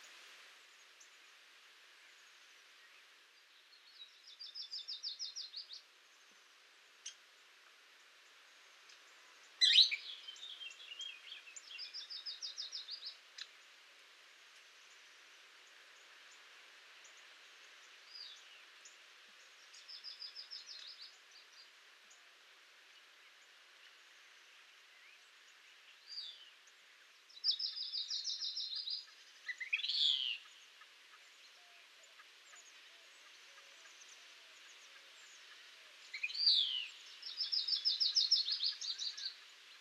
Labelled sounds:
Thick-billed Kingbird (Tyrannus crassirostris)
- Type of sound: call